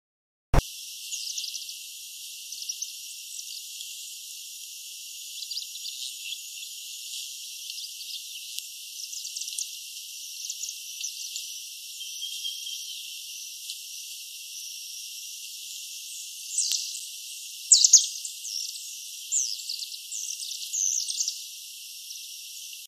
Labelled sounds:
Band-rumped Swift (Chaetura spinicaudus)
- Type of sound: call
- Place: Presidente Figueiredo, Amazonas, Brazil
- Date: 2010-07-25 08:00